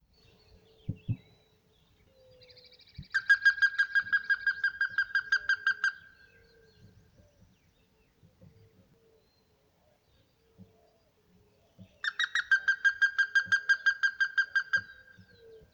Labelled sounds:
Plumbeous Ibis (Theristicus caerulescens)
- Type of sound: song
- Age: adult
- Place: Federal Department, Entre Rios, Argentina
- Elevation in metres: 60
- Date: 2019-10-05 07:00